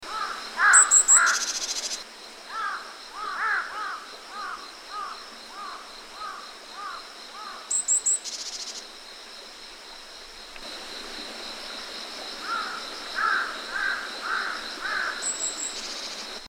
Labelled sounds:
Japanese Tit (Parus minor)
- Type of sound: call
- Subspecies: okinawae
- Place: Oku area, Kunigami, Okinawa Prefecture, Japan
- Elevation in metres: 190
- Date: 2013-06-14 07:46
- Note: Same bird as on XC156138. Two short cuts joined together